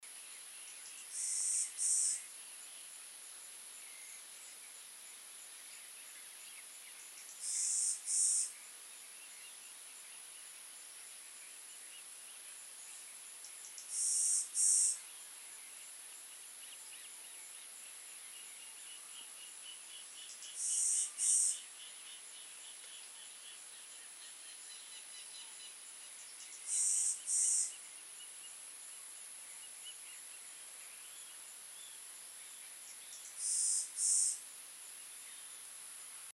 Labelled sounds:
Yellow-browed Sparrow (Ammodramus aurifrons)
- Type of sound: song
- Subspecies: apurensis
- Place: Reserva Patevaca, Finca Pastora, Arauca, Colombia
- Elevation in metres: 130
- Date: 2022-11-06 08:33